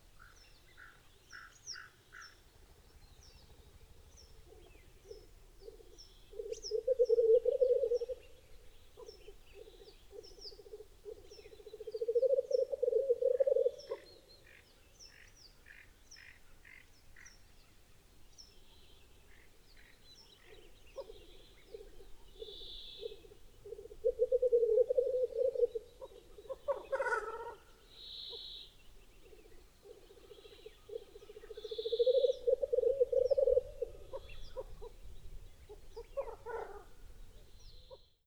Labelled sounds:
Black Grouse (Lyrurus tetrix)
- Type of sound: song